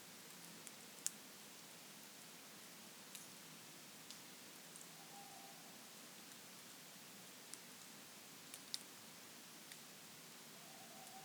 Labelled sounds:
Tawny Owl (Strix aluco)
- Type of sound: song